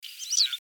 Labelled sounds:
Mekong Wagtail (Motacilla samveasnae)
- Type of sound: call
- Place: Don Khone, Laos
- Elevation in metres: 150
- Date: 2008-12-20 16:00